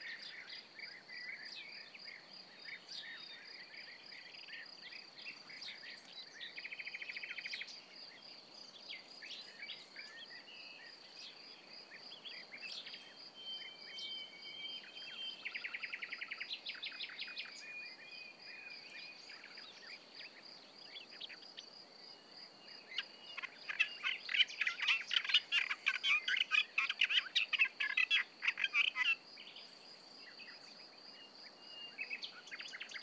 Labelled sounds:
Olive-tree Warbler (Hippolais olivetorum)
- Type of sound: song